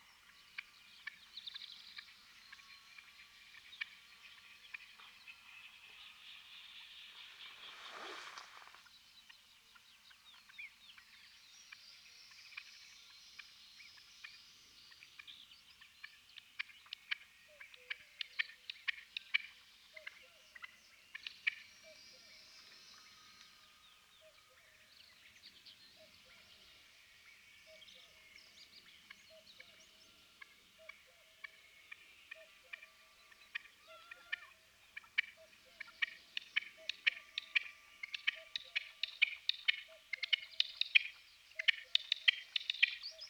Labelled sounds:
Rock Partridge (Alectoris graeca)
- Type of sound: song